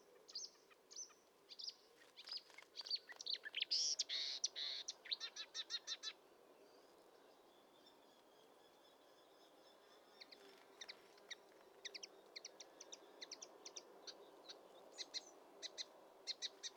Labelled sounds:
Marsh Warbler (Acrocephalus palustris)
- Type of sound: alarm call